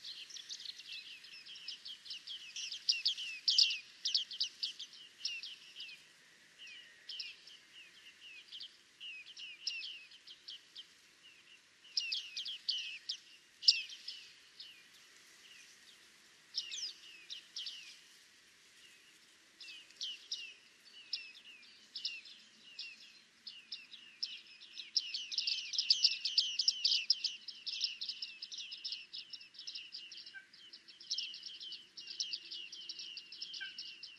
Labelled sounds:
Bearded Reedling (Panurus biarmicus)